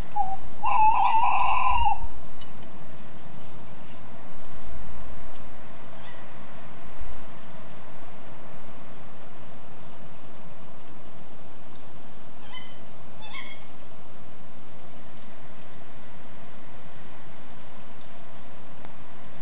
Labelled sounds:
Tawny Owl (Strix aluco)